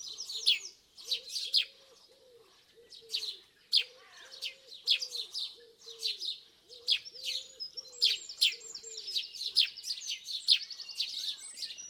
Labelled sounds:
Eurasian Tree Sparrow (Passer montanus)
- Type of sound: call